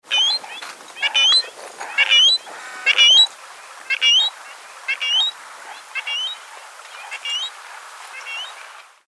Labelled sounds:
Andean Avocet (Recurvirostra andina)
- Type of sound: song
- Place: Laguna Chaxa, Socaire, Antofogasta, II Region, Chile
- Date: 2001-07-26